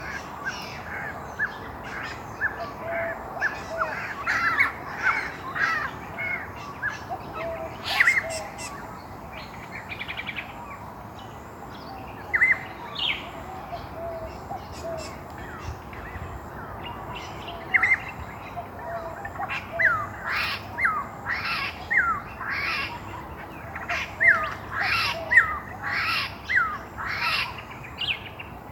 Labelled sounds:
Little Friarbird (Philemon citreogularis)
- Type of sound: song